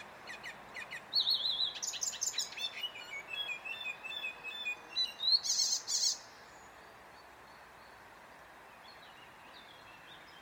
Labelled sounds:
Icterine Warbler (Hippolais icterina)
- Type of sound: song